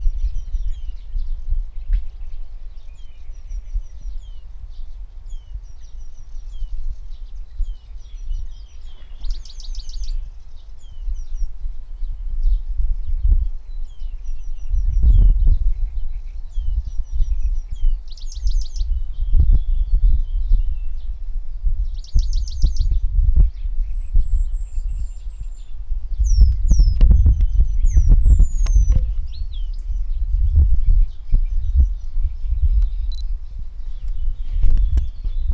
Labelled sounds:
Eurasian Penduline Tit (Remiz pendulinus)
- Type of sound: call, song
- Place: Őzetanyai halastavak, Székely, Szabolcs-Szatmár-Bereg, Hungary
- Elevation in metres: 100
- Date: 2015-07-01 09:34
- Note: It was near the bird's nest. ::: Technical details: only a ZOOM H1 V2